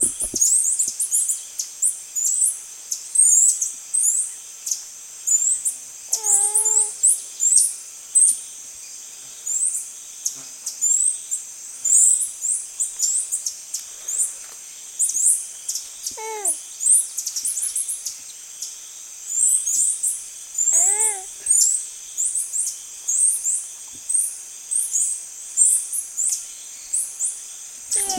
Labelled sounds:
Paradise Tanager (Tangara chilensis)
- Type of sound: call
- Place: Roura, Montagne des Chevaux, French Guiana
- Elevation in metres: 110
- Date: 2019-02-16 18:00